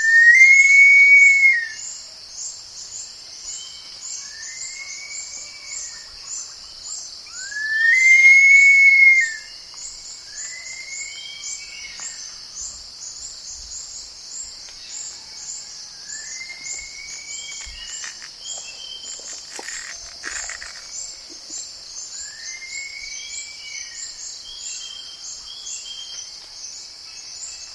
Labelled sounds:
Green-backed Kingfisher (Actenoides monachus)
- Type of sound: song